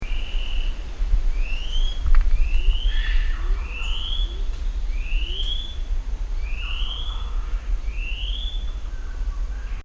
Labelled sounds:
Spectacled Monarch (Symposiachrus trivirgatus)
- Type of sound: song
- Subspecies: albiventris
- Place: Iron Range National Park, QLD, Australia
- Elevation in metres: 100